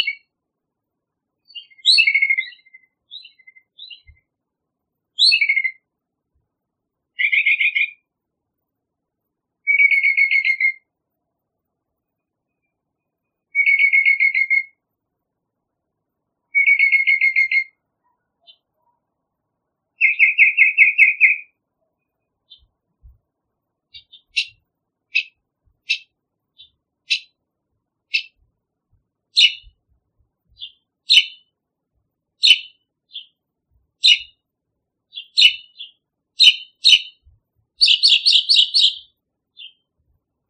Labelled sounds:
Northern Mockingbird (Mimus polyglottos)
- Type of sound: call